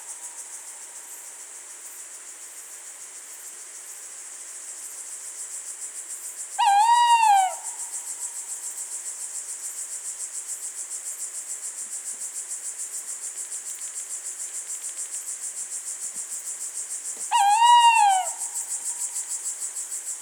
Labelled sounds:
Tawny Owl (Strix aluco)